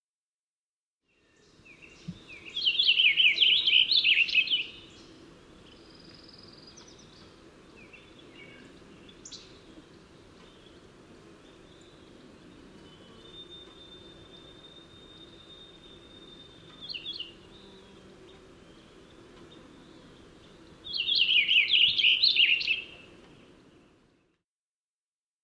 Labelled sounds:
Purple Finch (Haemorhous purpureus)
- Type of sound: song
- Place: Fraser-Fort George C (near Punchaw), Fraser-Fort George, British Columbia, Canada
- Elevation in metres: 700
- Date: 2018-06-01 16:00